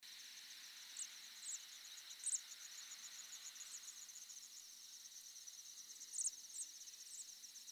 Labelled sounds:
American Robin (Turdus migratorius)
- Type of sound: flight call
- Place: Lower Moreland (near Huntingdon Valley), Montgomery, Pennsylvania, United States
- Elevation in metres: 40
- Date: 2015-10-13 07:00